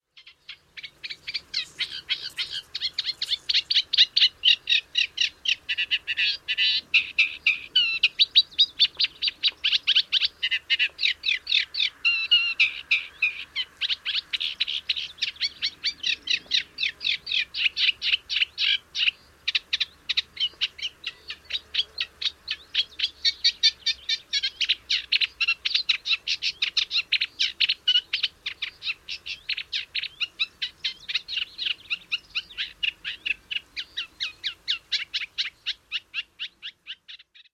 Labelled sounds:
Eurasian Reed Warbler (Acrocephalus scirpaceus)
- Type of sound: song
- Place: Moirans, France
- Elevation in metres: 185
- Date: 2001-08-05